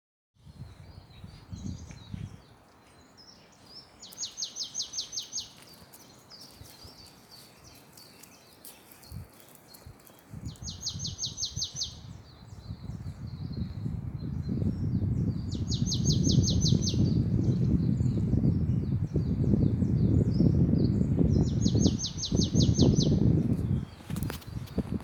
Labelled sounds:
Marsh Tit (Poecile palustris)
- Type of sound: song
- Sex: male
- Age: adult
- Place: Great Britain (near Littledean), Gloucestershire, England, United Kingdom
- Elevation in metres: 150
- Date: 2021-03-27 11:00